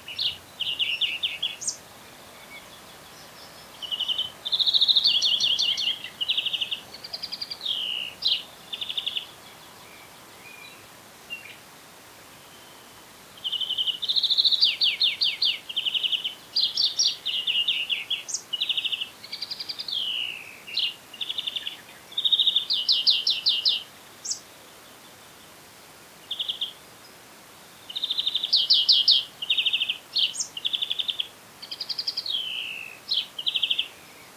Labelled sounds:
European Greenfinch (Chloris chloris)
- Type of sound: song